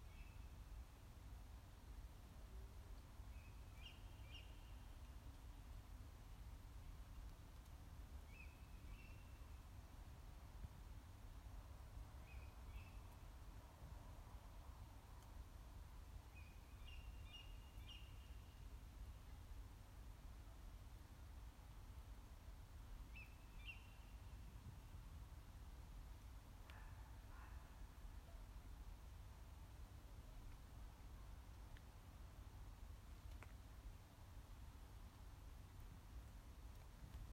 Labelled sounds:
Tawny Owl (Strix aluco)
- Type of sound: call